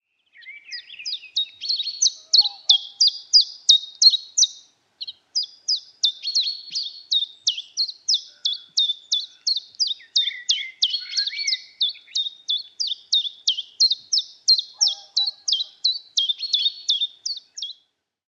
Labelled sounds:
Common Chiffchaff (Phylloscopus collybita)
- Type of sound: song
- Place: Bådahällan, Umeå Municipality, Västerbotten County, Sweden
- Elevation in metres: 0
- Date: 2023-04-10 07:00